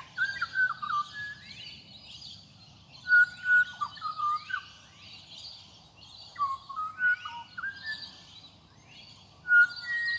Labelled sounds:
Pied Butcherbird (Cracticus nigrogularis)
- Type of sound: dawn song